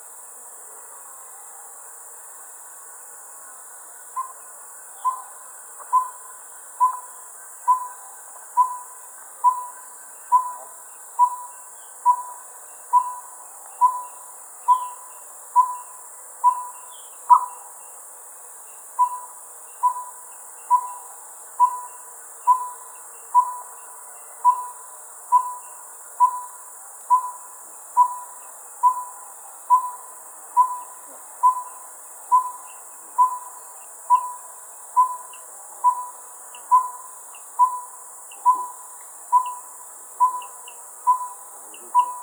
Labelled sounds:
Red-rumped Tinkerbird (Pogoniulus atroflavus)
- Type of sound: song